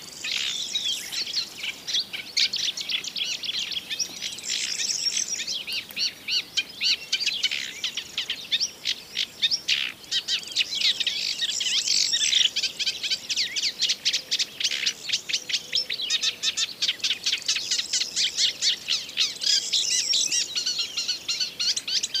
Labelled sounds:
Eurasian Reed Warbler (Acrocephalus scirpaceus)
- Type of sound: call, song
- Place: Tierra de Barros (near Llera), Badajoz, Extremadura, Spain
- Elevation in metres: 340
- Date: 2020-05-26 08:00